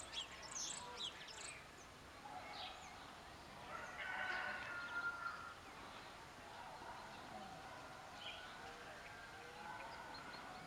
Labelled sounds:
Common Starling (Sturnus vulgaris)
- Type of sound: song